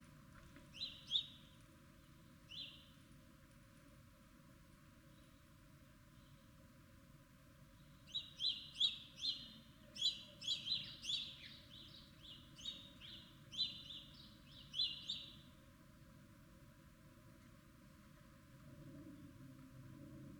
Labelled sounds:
House Sparrow (Passer domesticus)
- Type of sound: alarm call, call, flight call, subsong
- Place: diedorf, kursana..domizil..'haus vinzenz'/schwaben, bayern, Germany
- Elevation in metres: 500
- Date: 2023-03-12